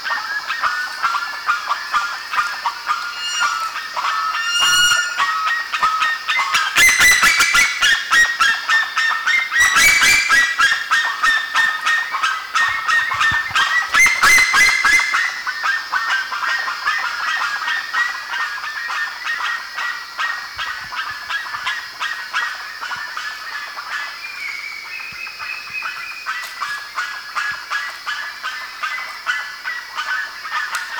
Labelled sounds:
Cauca Guan (Penelope perspicax)